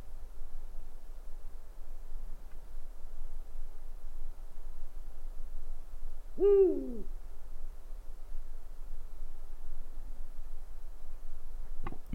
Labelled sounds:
Eurasian Eagle-Owl (Bubo bubo)
- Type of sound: song